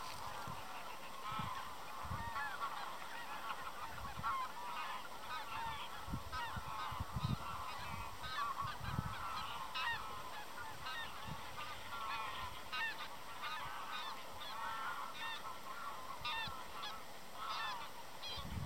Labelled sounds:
Greylag Goose (Anser anser)
- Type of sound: call
- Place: Doñana (C.V. J.A.Valverde), Sevilla, Andalucía, Spain
- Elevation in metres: 0
- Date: 2020-01-16 12:00